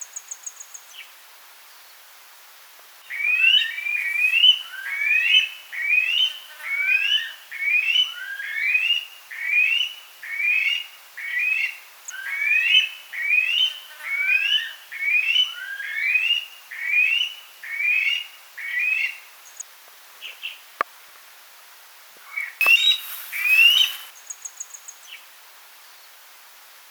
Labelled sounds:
White-throated Rail (Dryolimnas cuvieri)
- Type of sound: call
- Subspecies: cuvieri
- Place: Isalo National Park, Isalo, Madagascar
- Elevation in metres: 800
- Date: 2018-05-22 07:00
- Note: Single individual emerging from marshy reeds, calling for a brief period, and then giving short calls before moving quickly into the reeds